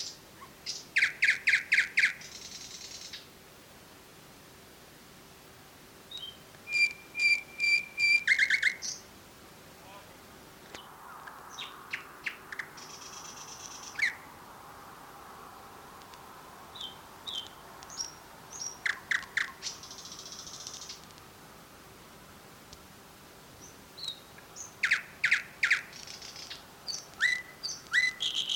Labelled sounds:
Thrush Nightingale (Luscinia luscinia)
- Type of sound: song